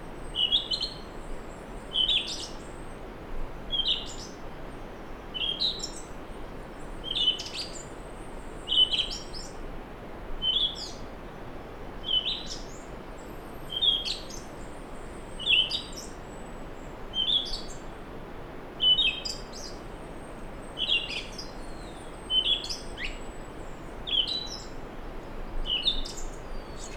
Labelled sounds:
Glossy-black Thrush (Turdus serranus)
- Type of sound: song